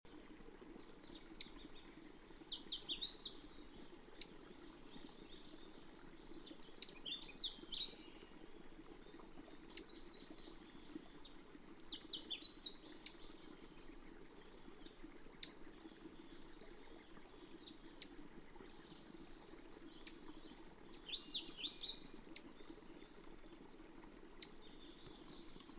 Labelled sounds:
Chinese Cupwing (Pnoepyga mutica)
- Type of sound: call
- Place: Hailuogou, Gongga Shan, Sichuan Sheng, China
- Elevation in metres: 2500
- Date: 2016-06-06 10:30
- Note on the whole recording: Sweet "tac" notes given by an adult carrying food to a nest among rocks beside a narrow watercourse and below a wooden boardwalk